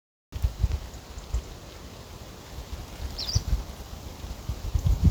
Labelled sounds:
Hume's Leaf Warbler (Phylloscopus humei)
- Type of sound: call
- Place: Gräsgård, Öland, Sweden
- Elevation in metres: 10
- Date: 2022-09-30 00:00
- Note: Phylloscopus humei?